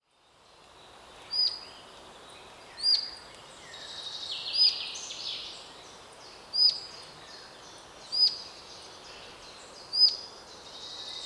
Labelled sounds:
Collared Flycatcher (Ficedula albicollis)
- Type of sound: alarm call, call
- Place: Tychy, Tychy, śląskie, Poland
- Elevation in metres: 260
- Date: 2019-06-13 07:43